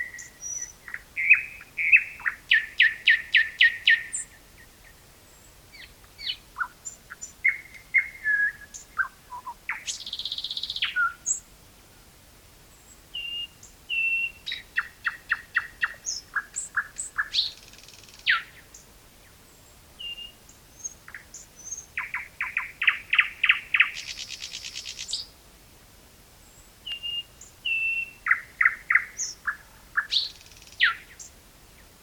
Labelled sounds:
Thrush Nightingale (Luscinia luscinia)
- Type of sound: song